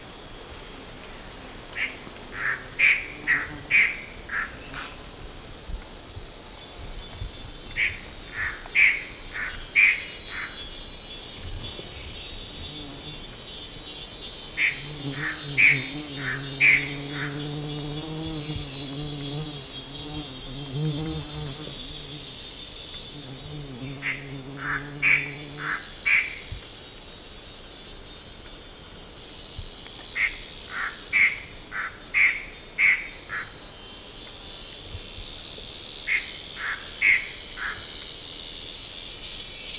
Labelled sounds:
Grey Antbird (Cercomacra cinerascens)
- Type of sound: call
- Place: Noel Kempff Mercado National Park, Los Fierros, Bolivia
- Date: 2002-11-04 06:25
- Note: Perch height 25 m. Distance to mike: 35 m. series of double-note songs. Habitat: Evergreen lowland forest, Terra firme forest. Ref: NKM04A372